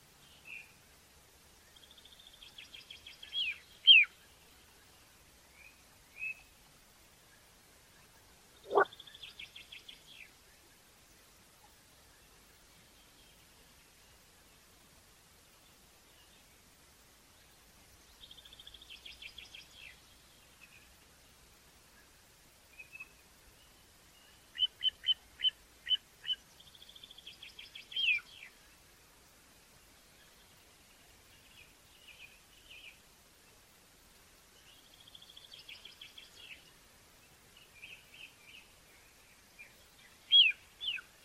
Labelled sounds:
Little Ringed Plover (Charadrius dubius)